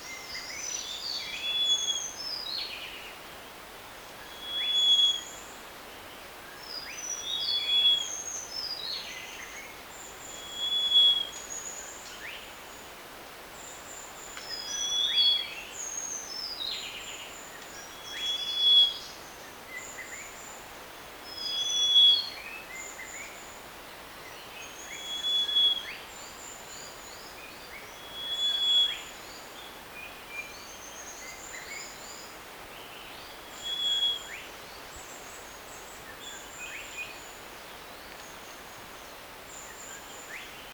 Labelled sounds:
Crossley's Vanga (Mystacornis crossleyi)
- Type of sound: song